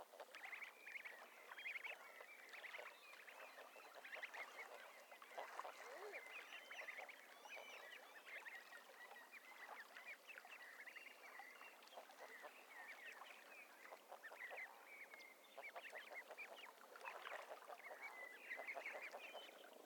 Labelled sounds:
Common Eider (Somateria mollissima)
- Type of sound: call
- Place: Brissund, Gotland, Sweden
- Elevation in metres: 0
- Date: 2015-05-26 04:54
- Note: Calls from a group of 5-6 females, one male and a number of ducklings, in the sea, some 50-100 m from land. The male and one female seemed to keep away from the others